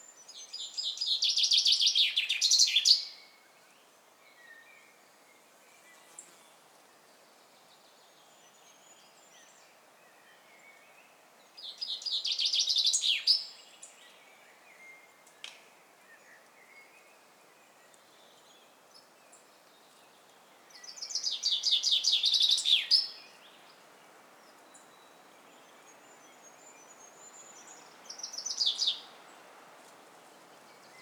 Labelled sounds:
Common Chaffinch (Fringilla coelebs)